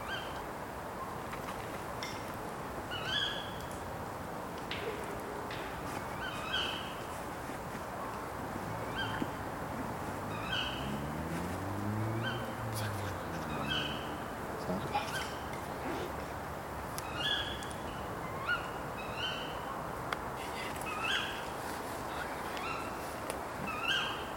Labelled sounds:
Tawny Owl (Strix aluco)
- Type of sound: call